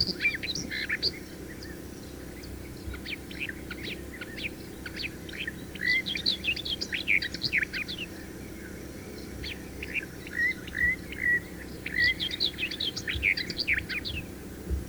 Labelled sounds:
Marsh Warbler (Acrocephalus palustris)
- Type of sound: song